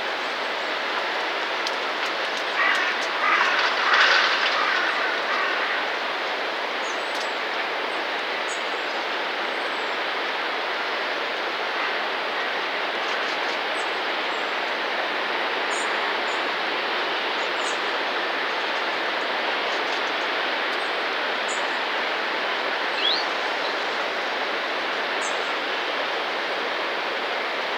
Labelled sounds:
Common Rosefinch (Carpodacus erythrinus)
- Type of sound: call